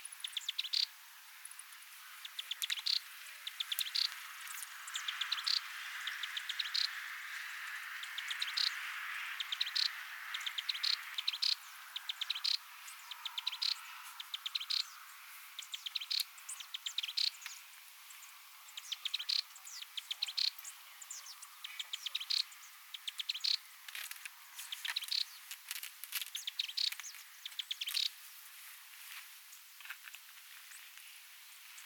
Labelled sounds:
Rufous-sided Pygmy Tyrant (Euscarthmus rufomarginatus)
- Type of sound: call